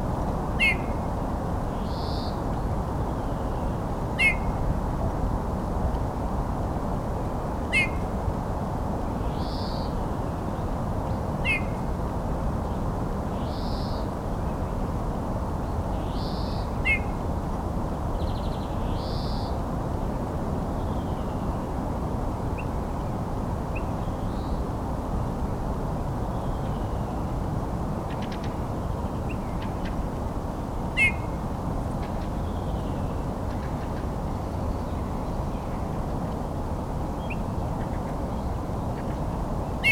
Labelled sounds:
Eurasian Bullfinch (Pyrrhula pyrrhula)